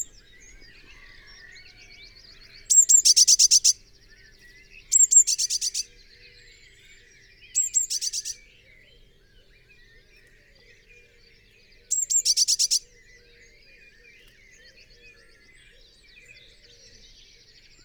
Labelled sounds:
Eurasian Blue Tit (Cyanistes caeruleus)
- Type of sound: call
- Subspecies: obscurus
- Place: Ryedale District (near Helperthorpe), North Yorkshire, England, United Kingdom
- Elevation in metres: 80
- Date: 2020-04-24 05:08